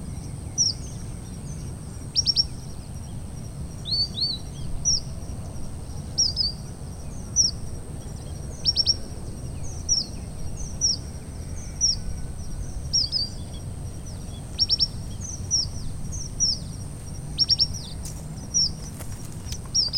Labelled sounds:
Red Avadavat (Amandava amandava)
- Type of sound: song